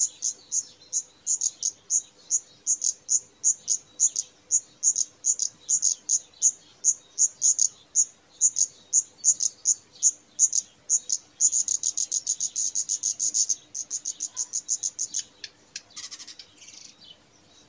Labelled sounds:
Black Redstart (Phoenicurus ochruros)
- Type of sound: begging call